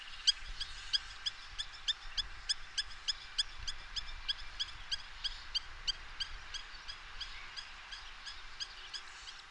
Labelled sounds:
Spur-winged Lapwing (Vanellus spinosus)
- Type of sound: alarm call
- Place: Hof HaCarmel, Haifa District, Israel
- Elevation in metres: 0
- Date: 2019-03-24 11:00